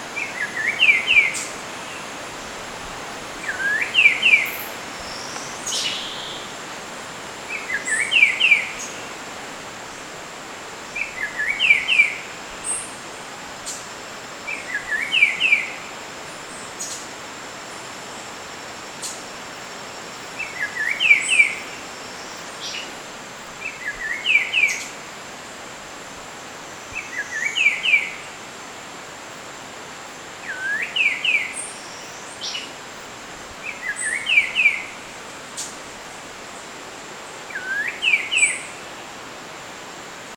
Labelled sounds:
Slate-colored Grosbeak (Saltator grossus)
- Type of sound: song